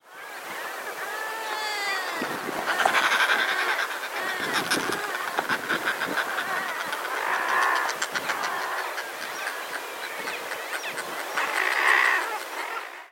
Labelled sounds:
Northern Fulmar (Fulmarus glacialis)
- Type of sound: call
- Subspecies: rodgersii
- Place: St. Paul Island, Alaska, United States
- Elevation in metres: 120
- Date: 2012-07-17 15:30
- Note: Fulmars are the throaty stutter call throughout most of this recording. One bird flew in and met a second on probable nesting cliffs